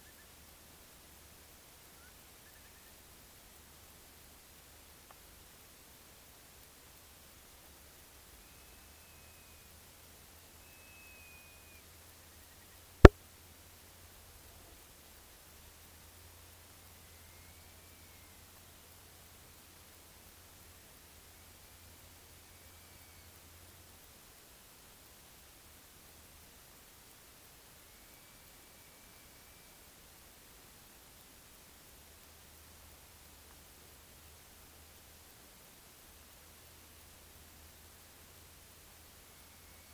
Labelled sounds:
Eurasian Whimbrel (Numenius phaeopus)